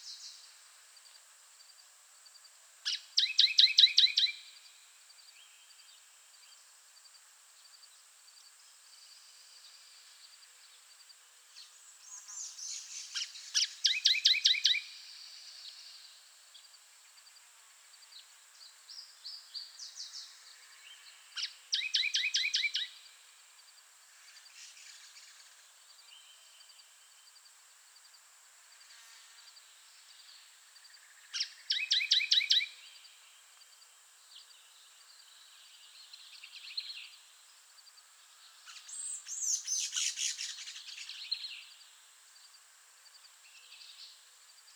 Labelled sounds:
Canyon Towhee (Melozone fusca)
- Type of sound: song